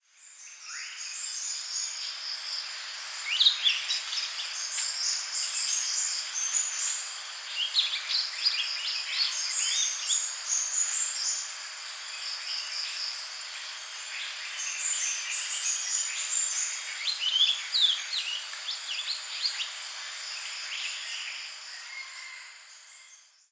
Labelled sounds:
Green-backed Flycatcher (Ficedula elisae)
- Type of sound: subsong
- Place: Central Catchment Nature Reserve, Singapore
- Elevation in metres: 60
- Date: 2021-03-03 07:30